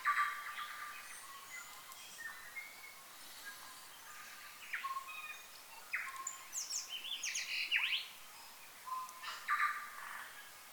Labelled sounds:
Tui (Prosthemadera novaeseelandiae)
- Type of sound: song